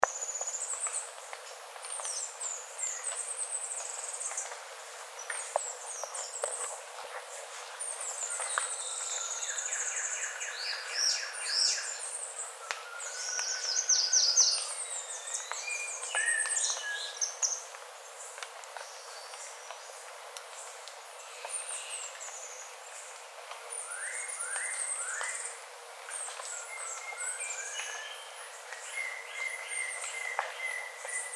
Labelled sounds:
Handsome Flycatcher (Nephelomyias pulcher)
- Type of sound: call
- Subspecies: bellus
- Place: Cabañas San Isidro, Cosanga, Napo, Ecuador
- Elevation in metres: 2130
- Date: 2009-07-11 10:15